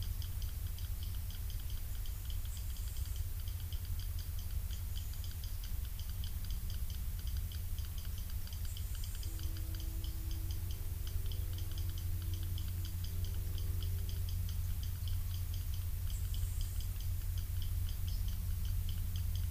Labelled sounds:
Yellow Rail (Coturnicops noveboracensis)
- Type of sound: song